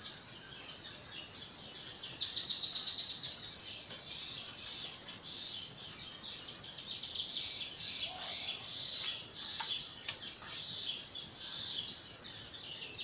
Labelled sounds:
Dot-winged Antwren (Microrhopias quixensis)
- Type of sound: song
- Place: Pipeline Road, Soberania National Park, Panama
- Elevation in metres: 70
- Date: 2020-07-21 08:50